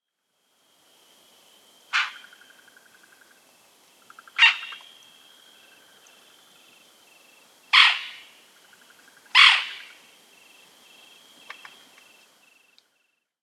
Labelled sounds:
Australian Owlet-nightjar (Aegotheles cristatus)
- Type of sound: call
- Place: Mutawintji National Park, New South Wales, Australia
- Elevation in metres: 220
- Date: 2016-09-07 23:30
- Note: Variation of typical call